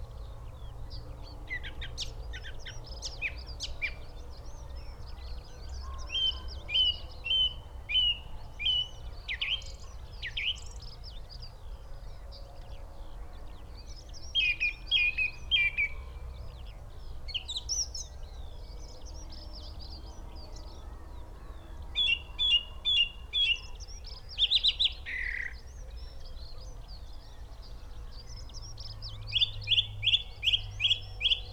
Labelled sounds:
Song Thrush (Turdus philomelos)
- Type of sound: song